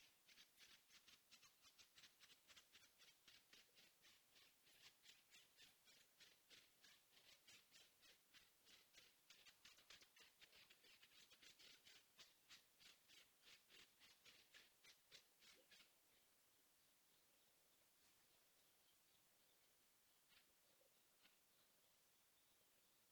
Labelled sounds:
Eurasian Reed Warbler (Acrocephalus scirpaceus)
- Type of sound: song